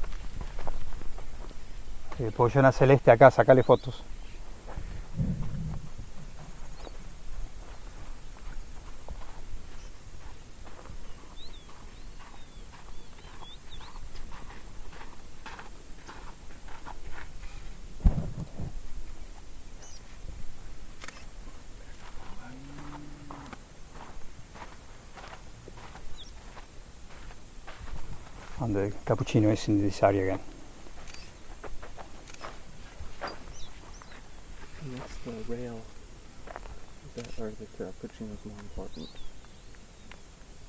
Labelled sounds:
Ibera Seedeater (Sporophila digiacomoi)